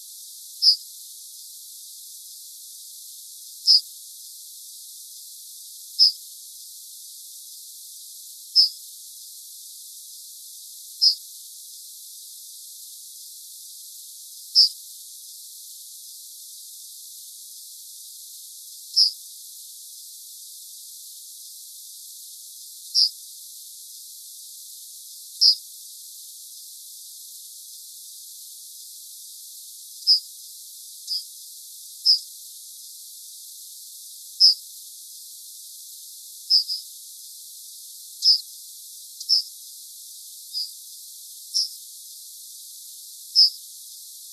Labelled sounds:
Yellowhammer (Emberiza citrinella)
- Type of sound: call
- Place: Casteide-Doat, Pyrénées-Atlantiques, Aquitaine, France
- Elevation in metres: 260
- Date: 2014-07-02 11:00